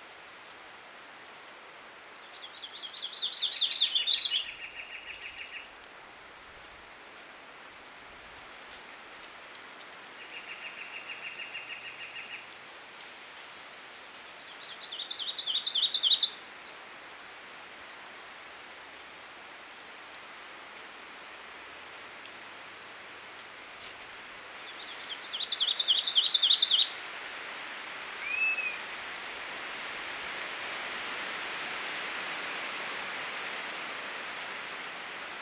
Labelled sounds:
Painted Whitestart (Myioborus pictus)
- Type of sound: song